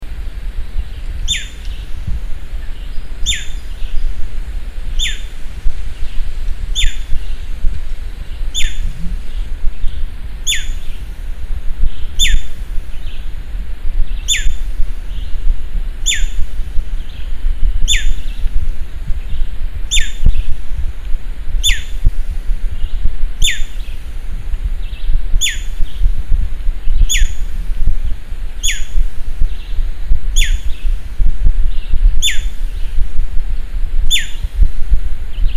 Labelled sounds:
Russet-winged Spadebill (Platyrinchus leucoryphus)
- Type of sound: call
- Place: São Miguel Arcanjo, São Paulo, Brazil
- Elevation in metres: 800
- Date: 2011-12-22 10:00